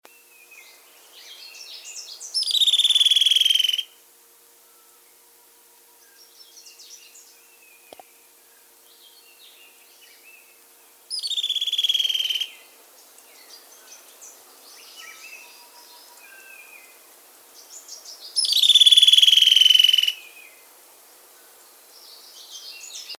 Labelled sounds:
Streak-headed Woodcreeper (Lepidocolaptes souleyetii)
- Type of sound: song
- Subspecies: compressus
- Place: Monteverde, Costa Rica
- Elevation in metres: 1450
- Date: 2001-03-29 9:30